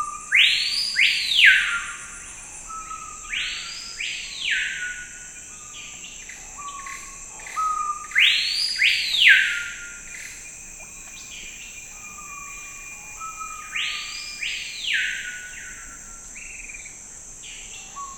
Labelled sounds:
Screaming Piha (Lipaugus vociferans)
- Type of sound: song